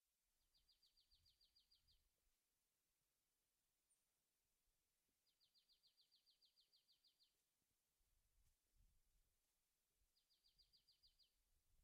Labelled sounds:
Marsh Tit (Poecile palustris)
- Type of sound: song
- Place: Beijing, Beijing Shi, China
- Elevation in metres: 300
- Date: 2018-01-03 10:30